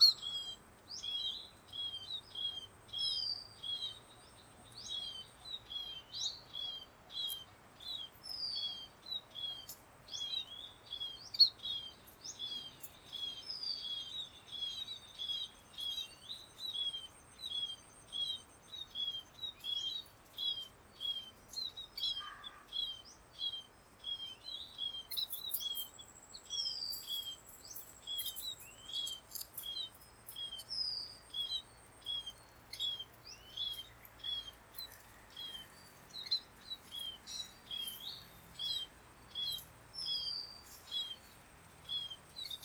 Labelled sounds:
Scaly-breasted Munia (Lonchura punctulata)